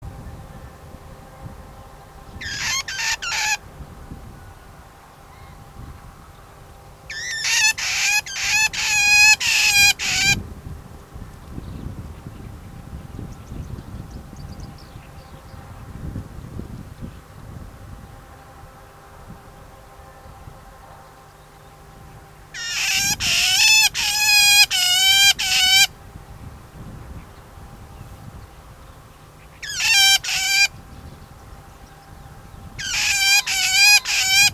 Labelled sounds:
Chinese Grey Shrike (Lanius sphenocercus)
- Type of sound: call
- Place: Khasan, Khasanskiy rayon, Primorskiy kray, Russian Federation
- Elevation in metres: 30
- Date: 2015-05-27 14:00